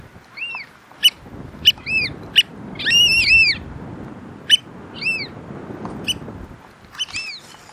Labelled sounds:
American Oystercatcher (Haematopus palliatus)
- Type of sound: call, song
- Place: Mostardas, Rio Grande do Sul, Brazil
- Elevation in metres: 10
- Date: 2021-11-10 9:24